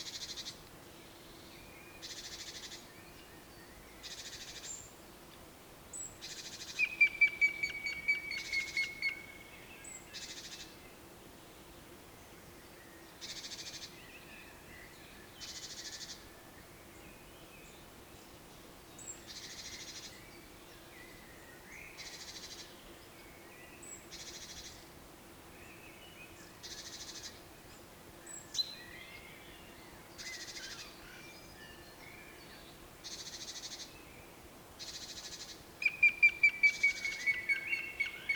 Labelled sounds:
Grey-headed Woodpecker (Picus canus)
- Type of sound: song